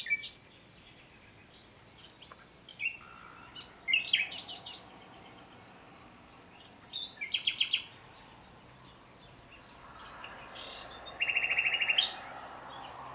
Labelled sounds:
Common Nightingale (Luscinia megarhynchos)
- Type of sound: song